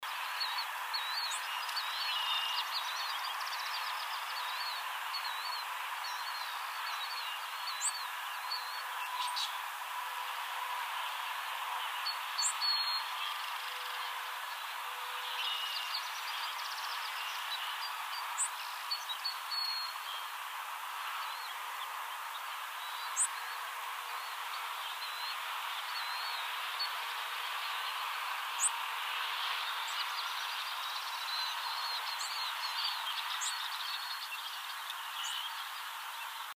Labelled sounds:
Vesper Sparrow (Pooecetes gramineus)
- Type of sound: flight call
- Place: Orland Grassland, Cook County, Illinois, United States
- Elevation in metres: 220
- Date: 2016-04-17 06:54